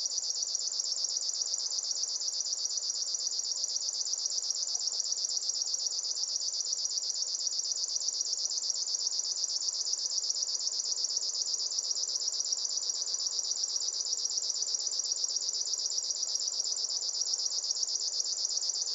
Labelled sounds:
River Warbler (Locustella fluviatilis)
- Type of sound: song